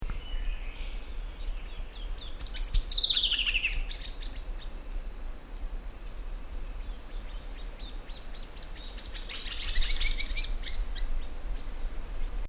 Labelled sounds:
Bridled Honeyeater (Bolemoreus frenatus)
- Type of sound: song
- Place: Mt Lewis, Atherton Tableland, Qld, Australia
- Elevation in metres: 1000